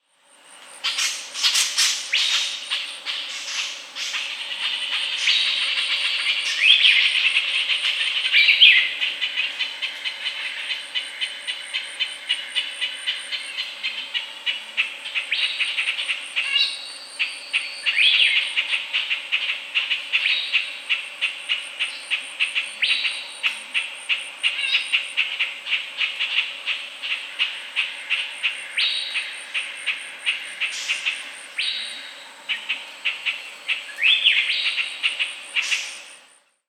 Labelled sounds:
Puff-throated Bulbul (Alophoixus pallidus)
- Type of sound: call
- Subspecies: isani
- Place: near Pha Kluay Mai Campground, Khao Yai National Park, Nakhon Ratchasima, Thailand
- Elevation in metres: 700
- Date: 2016-04-26 08:30